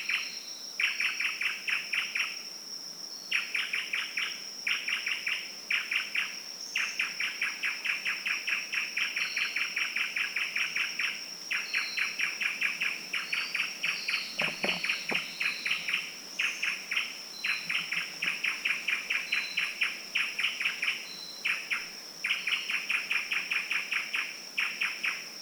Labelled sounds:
Blue-backed Manakin (Chiroxiphia pareola)
- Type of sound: call